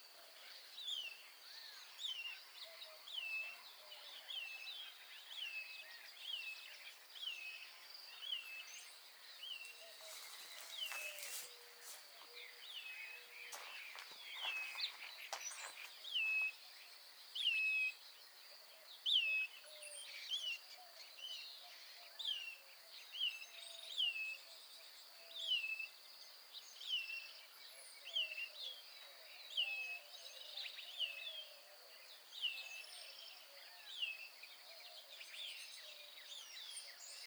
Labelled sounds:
Say's Phoebe (Sayornis saya)
- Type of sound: begging call